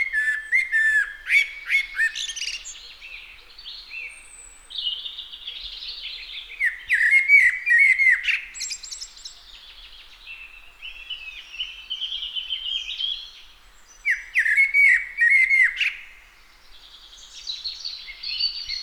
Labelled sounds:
Common Blackbird (Turdus merula)
- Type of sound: song